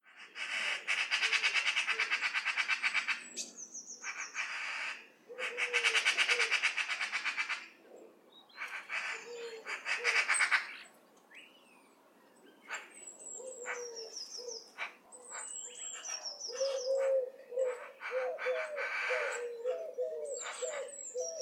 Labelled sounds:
Eurasian Magpie (Pica pica)
- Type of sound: call
- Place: Basildon District (near Billericay), Essex, England, United Kingdom
- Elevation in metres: 90
- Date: 2016-02-27 07:30